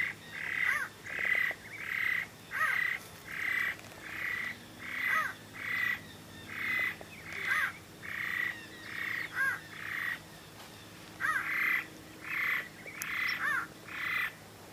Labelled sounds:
Barred Antshrike (Thamnophilus doliatus)
- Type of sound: call